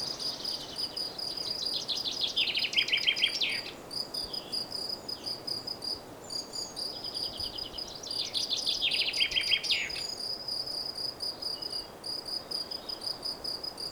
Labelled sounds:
Common Chaffinch (Fringilla coelebs)
- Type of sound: song